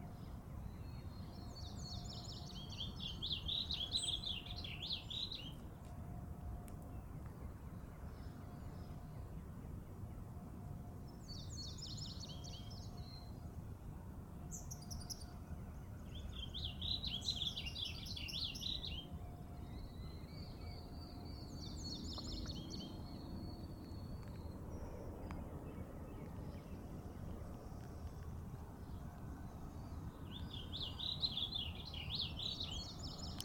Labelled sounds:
Blue Grosbeak (Passerina caerulea)
- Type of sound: song